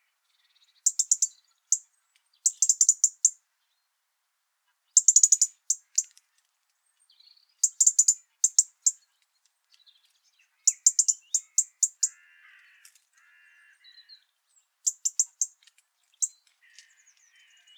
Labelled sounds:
European Robin (Erithacus rubecula)
- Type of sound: call